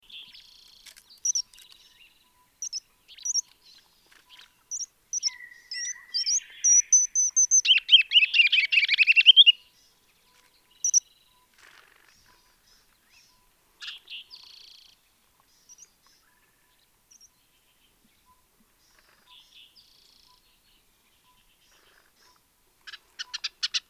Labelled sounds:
Ruby-crowned Kinglet (Corthylio calendula)
- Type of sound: call, song
- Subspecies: calendula
- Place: Tommy's Draw, Rio Blanco Co., Colorado, United States
- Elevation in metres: 2050
- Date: 2012-05-13 07:30
- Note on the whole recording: natural vocalization from a bird in dense pinyon-juniper woodland, though the bird appeared somewhat agitated by my presence